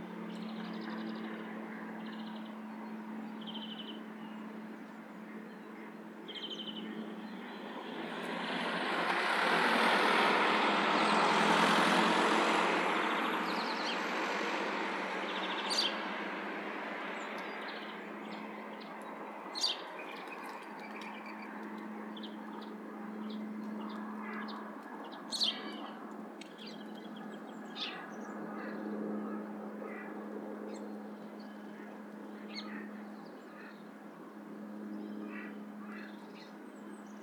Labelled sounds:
House Sparrow (Passer domesticus)
- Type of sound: call